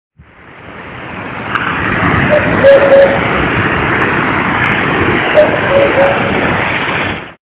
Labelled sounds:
Sunda Cuckoo (Cuculus lepidus)
- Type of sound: call
- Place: Lemahbang-Tahura Raden Soerjo, East Java, Indonesia
- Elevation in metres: 1330
- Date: 2013-07-25 12:20
- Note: The forest is quite pristine with dense canopy; the weather was cloudy; lots of Anggrung trees (Trema orientalis). This bird is common in this place